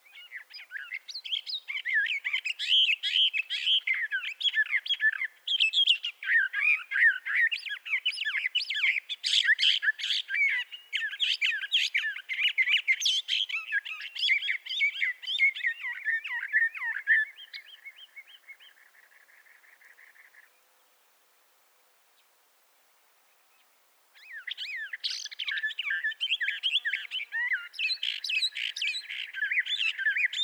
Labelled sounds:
Bendire's Thrasher (Toxostoma bendirei)
- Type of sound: song